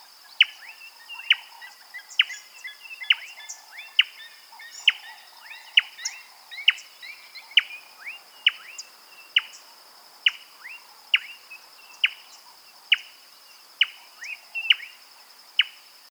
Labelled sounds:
Grey Wren-Warbler (Calamonastes simplex)
- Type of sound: call